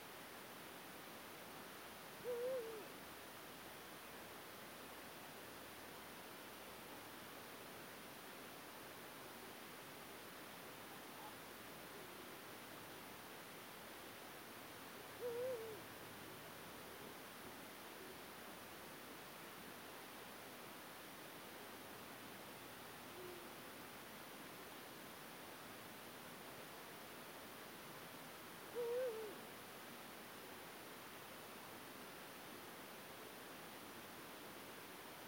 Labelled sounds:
Eurasian Eagle-Owl (Bubo bubo)
- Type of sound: song